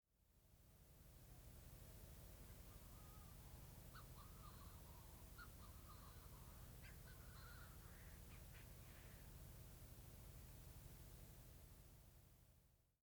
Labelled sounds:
Manx Shearwater (Puffinus puffinus)
- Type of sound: nocturnal flight call
- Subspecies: puffinus
- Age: adult
- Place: Rùm, Highland Council, Scotland, United Kingdom
- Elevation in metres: 10
- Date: 2021-09-03 23:09